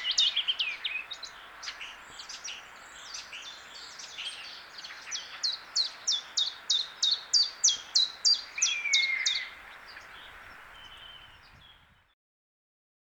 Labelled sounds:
Common Chiffchaff (Phylloscopus collybita)
- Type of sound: song